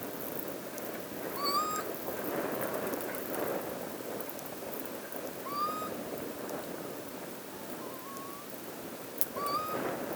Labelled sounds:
Little Owl (Athene noctua)